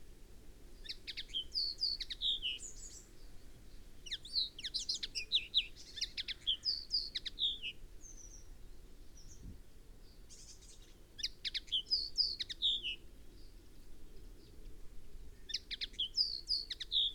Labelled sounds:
Common Linnet (Linaria cannabina)
- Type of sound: song